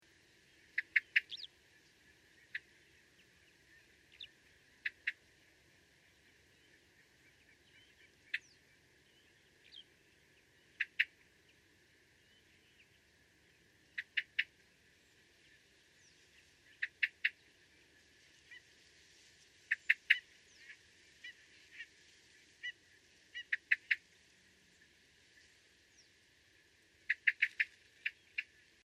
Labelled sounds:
Common Blackbird (Turdus merula)
- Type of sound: contact call
- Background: (Achtergrond: Veldleeuwerik)
- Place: Heist, West-Vlaanderen, Belgium
- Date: 2007-10-20 10:05